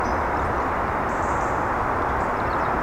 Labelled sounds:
Eurasian Skylark (Alauda arvensis)
- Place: Ussac, Corrèze, Nouvelle-Aquitaine, France
- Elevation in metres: 170
- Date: 2020-11-23 07:30